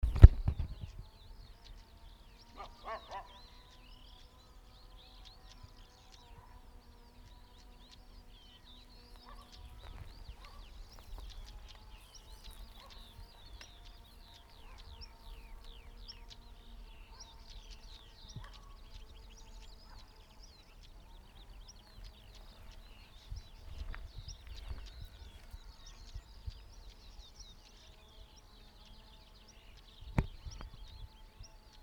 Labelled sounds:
European Stonechat (Saxicola rubicola)
- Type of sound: alarm call
- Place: Gmina Przemęt (near Nowa Wieś), wolsztyński, wielkopolskie, Poland
- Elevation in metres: 60
- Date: 2019-05-24 09:30